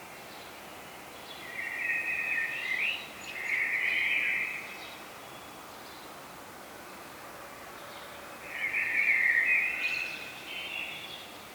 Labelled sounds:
Common Blackbird (Turdus merula)
- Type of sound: song